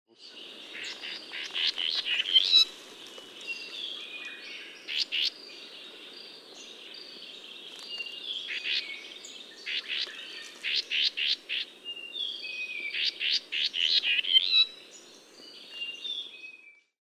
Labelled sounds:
Cape Batis (Batis capensis)
- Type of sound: call
- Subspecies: sola
- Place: Chowo forest, Nyika NP, Zambia
- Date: 2017-12-09 08:45